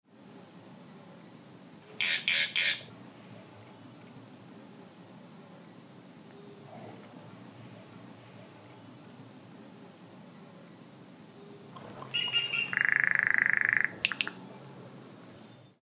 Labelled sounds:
Inca Jay (Cyanocorax yncas)
- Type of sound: call
- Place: RNA Arrierito Antioqueño, Anorí, Antioquia, Colombia
- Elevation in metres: 1500
- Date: 2017-01-22 07:50
- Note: Answered by a second individual and two silent individuals nearby. Habitat: primary forest